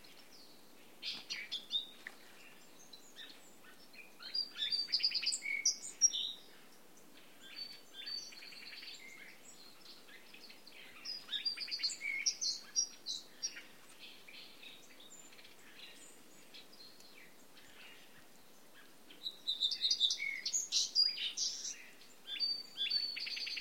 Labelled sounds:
Song Sparrow (Melospiza melodia)